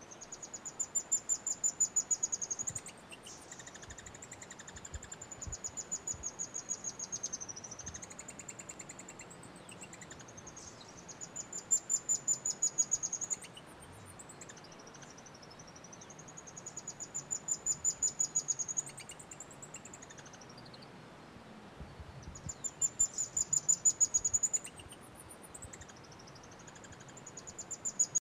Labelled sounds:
Ash-browed Spinetail (Cranioleuca curtata)
- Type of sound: song